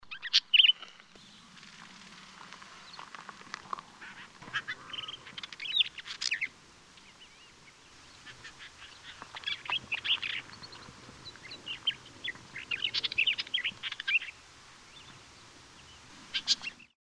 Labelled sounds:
Tractrac Chat (Emarginata tractrac)
- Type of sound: song
- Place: P2250, Tangua, Western Cape, South Africa
- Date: 2017-09-19 09:00